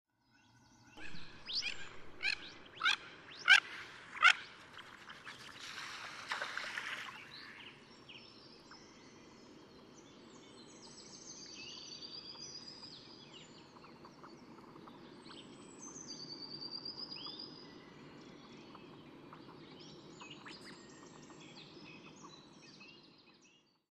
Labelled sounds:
Mandarin Duck (Aix galericulata)
- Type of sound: call, song
- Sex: female, male
- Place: Bellenkrappen, Waldpark, Mannheim, Germany
- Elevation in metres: 102
- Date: 2012-03-14 06:09
- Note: Pair flying in to a daytime roost also functioning as a display arena for a group of about 15 mandarin drakes and about 10 ducks. Female flying ahead giving the loud quacks. following male is uttering the quiet whistles. Birds landing. At 20 sec. in the recording the male is uttering a sneezy whistle. This is given in display with the bird quickly raising its front and throwing back the head.Birds seen. Recording equipment: Telinga Pro 7 Stereo Dat Mic, Sound devices 702